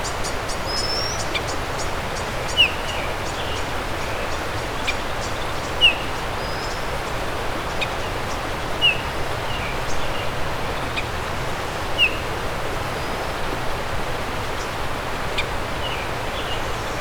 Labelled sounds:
Bullock's Oriole (Icterus bullockii)